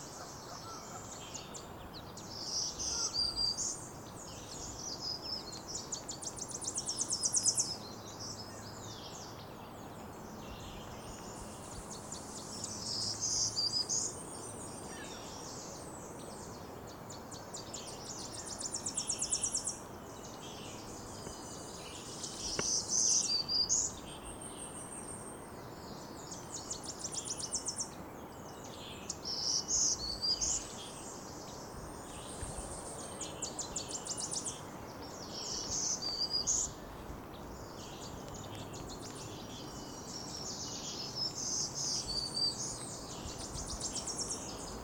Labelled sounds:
Black-throated Green Warbler (Setophaga virens)
- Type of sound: song